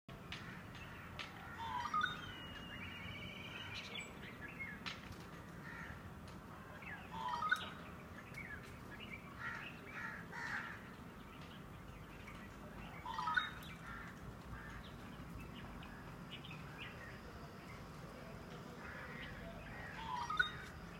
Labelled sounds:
Rufous Treepie (Dendrocitta vagabunda)
- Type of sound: song
- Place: Islamabad, Islamabad, Islamabad Capital Territory, Pakistan
- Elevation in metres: 600
- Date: 2017-12-16 14:00
- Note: Fascinating metalic, melodic sounds accompanied by posturing and non-agressive interaction between 3 birds. Riparian strip along a creek in Islamabad